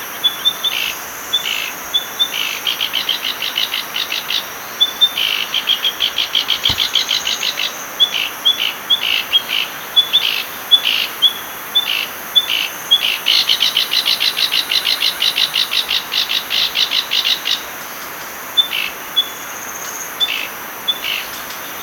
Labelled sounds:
Sharpe's Akalat (Sheppardia sharpei)
- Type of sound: alarm call